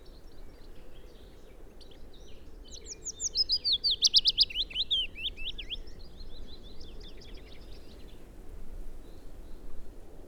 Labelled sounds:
Willow Warbler (Phylloscopus trochilus)
- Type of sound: song
- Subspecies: trochilus
- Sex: male
- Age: adult
- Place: Ryedale District (near West Lutton), North Yorkshire, England, United Kingdom
- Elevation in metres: 100
- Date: 2022-05-12 07:01
- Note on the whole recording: Willow warbler song ... not edited ... back ground noise